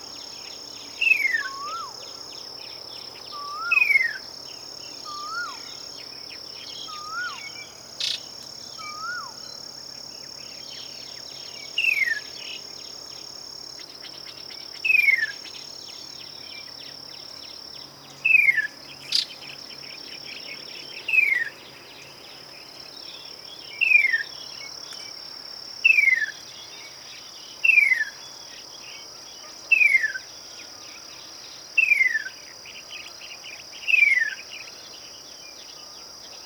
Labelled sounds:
Chestnut-capped Babbler (Timalia pileata)